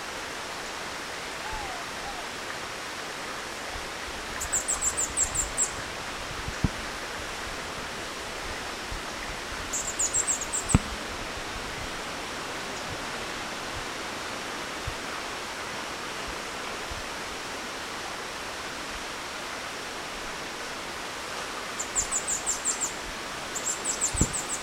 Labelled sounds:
Cinnamon Hummingbird (Amazilia rutila)
- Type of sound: song